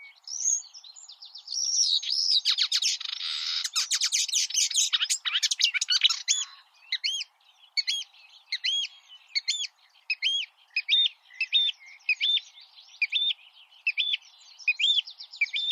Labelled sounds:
Marsh Warbler (Acrocephalus palustris)
- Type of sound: song